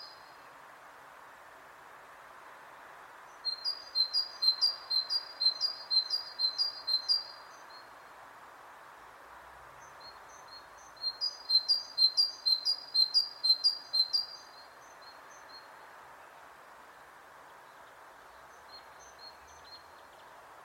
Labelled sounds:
Great Tit (Parus major)
- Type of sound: song